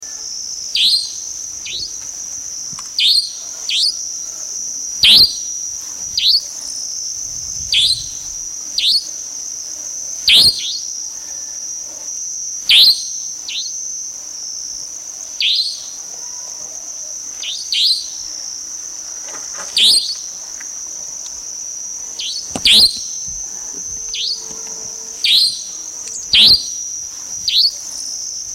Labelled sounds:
Savanna Nightjar (Caprimulgus affinis)
- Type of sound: song
- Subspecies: propinquus
- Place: Dumoga Bone National Park, Sulawesi, Indonesia
- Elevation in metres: 1300
- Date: 1989-07-20 07:00